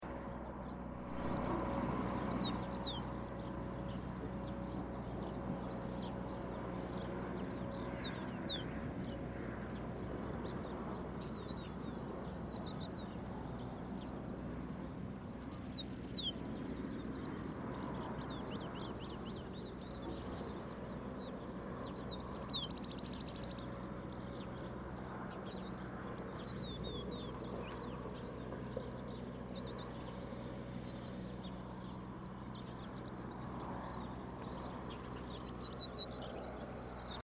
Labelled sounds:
Arabian Serin (Crithagra rothschildi)
- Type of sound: song
- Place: Abha, Aseer Province, Saudi Arabia
- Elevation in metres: 2500
- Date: 2022-08-21 12:00